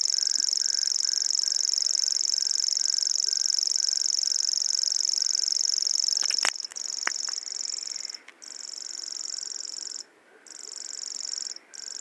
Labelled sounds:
Common Grasshopper Warbler (Locustella naevia)
- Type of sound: song